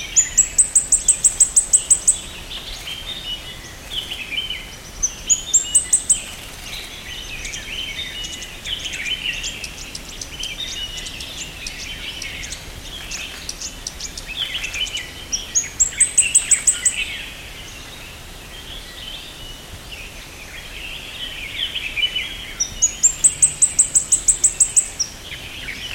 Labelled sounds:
Plain Flowerpecker (Dicaeum minullum)